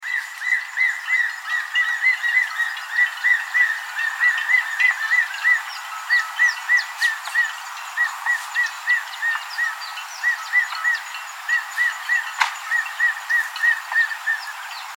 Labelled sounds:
Spotted Thick-knee (Burhinus capensis)
- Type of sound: call
- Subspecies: capensis
- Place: Gwassi Hills (eastern foothills), Nyanza, Kenya
- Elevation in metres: 1300
- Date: 2016-10-27 15:00